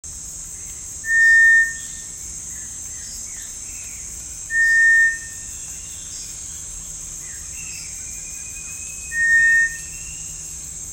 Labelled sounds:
Cinereous Tinamou (Crypturellus cinereus)
- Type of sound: song
- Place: Centro de Investigación y Conservación de Río Los Amigos (CICRA), Peru
- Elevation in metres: 260
- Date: 2018-07-18 16:00